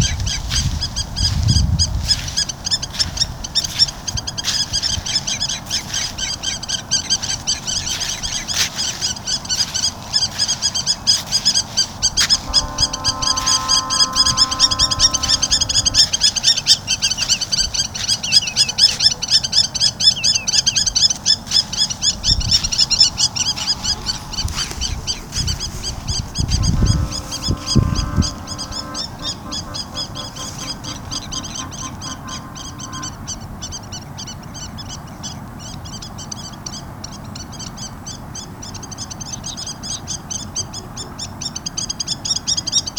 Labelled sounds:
Spur-winged Lapwing (Vanellus spinosus)